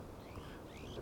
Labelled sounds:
Iberian Magpie (Cyanopica cooki)
- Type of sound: flight call
- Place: Corroios (near Almada), Almada, Setubal, Portugal
- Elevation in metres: 10
- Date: 2023-12-28 11:30